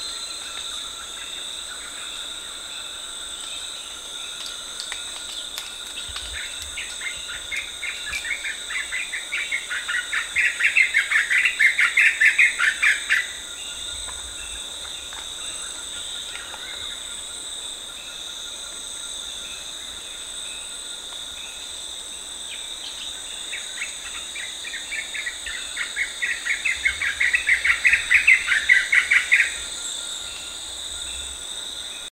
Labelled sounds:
Yellow-whiskered Greenbul (Eurillas latirostris)
- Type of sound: song